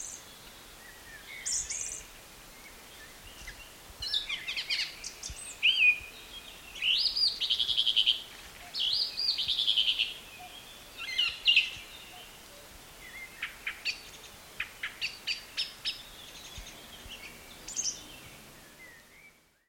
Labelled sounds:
Song Thrush (Turdus philomelos)
- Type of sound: song